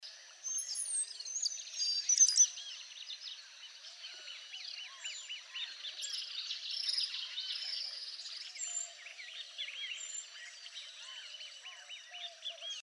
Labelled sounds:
Brown-headed Cowbird (Molothrus ater)
- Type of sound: call
- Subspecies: obscurus
- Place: Los Hornos, Cajeme, Sonora, Mexico
- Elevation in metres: 40
- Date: 2018-07-18 06:38